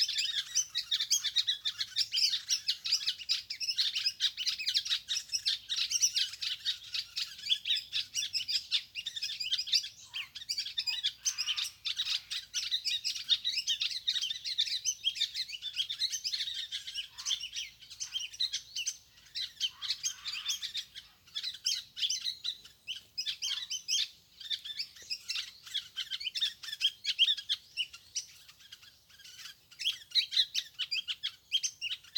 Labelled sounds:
Bar-breasted Honeyeater (Ramsayornis fasciatus)
- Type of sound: song